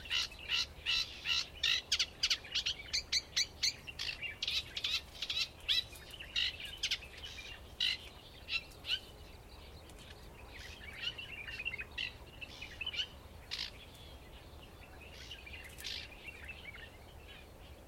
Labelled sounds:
Eurasian Reed Warbler (Acrocephalus scirpaceus)
- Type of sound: song